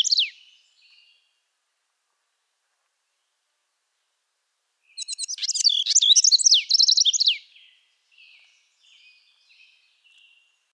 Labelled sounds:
House Wren (Troglodytes aedon)